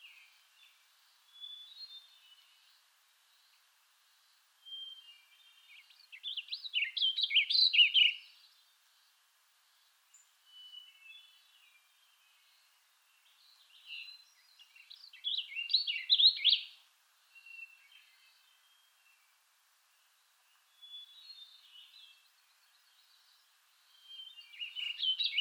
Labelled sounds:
Warbling Vireo (Vireo gilvus)
- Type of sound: song